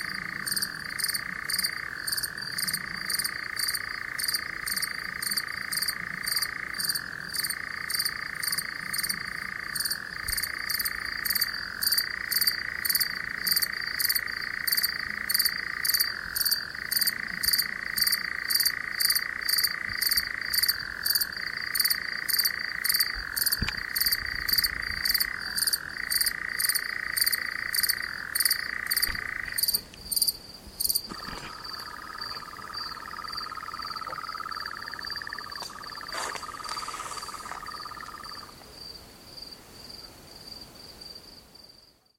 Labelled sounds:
European Nightjar (Caprimulgus europaeus)
- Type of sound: song